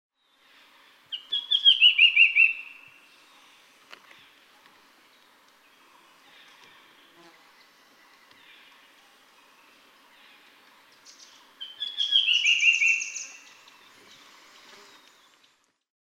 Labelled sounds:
Black-headed Cuckooshrike (Lalage melanoptera)
- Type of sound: song
- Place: Mohan area, Corbett NP buffer zone, Uttarakhand, India
- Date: 2019-04-10 16:00